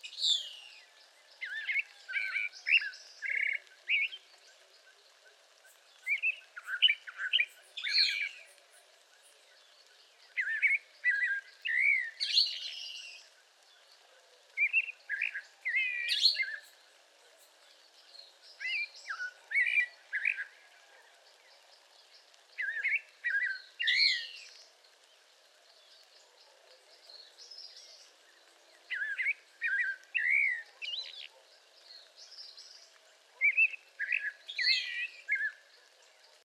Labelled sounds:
Rufous-backed Thrush (Turdus rufopalliatus)
- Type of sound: song